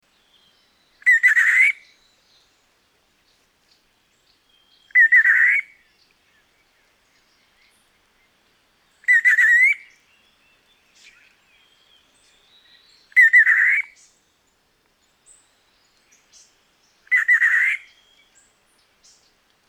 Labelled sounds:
Watkins's Antpitta (Grallaria watkinsi)
- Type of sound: call
- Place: Jorupe reserve, east of Macará, Loja, Ecuador
- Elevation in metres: 700
- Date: 2013-01-24 09:15
- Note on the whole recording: natural vocalization; calls from a bird moving on the ground in the dense understory of tall dry forest, given in response to a Peruvian Pygmy-Owl flying in just above where the bird was perched